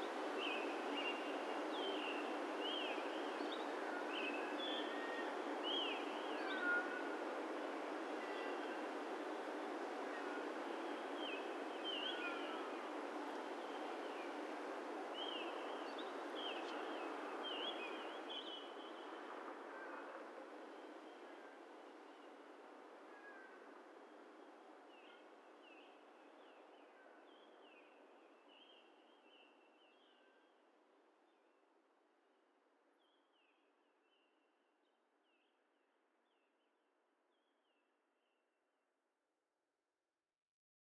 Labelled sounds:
Austral Thrush (Turdus falcklandii)